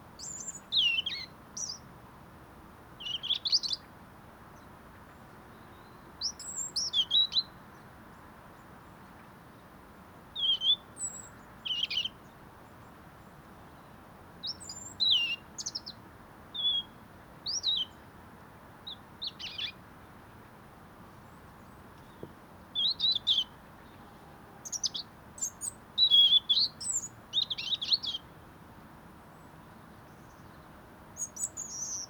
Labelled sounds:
European Robin (Erithacus rubecula)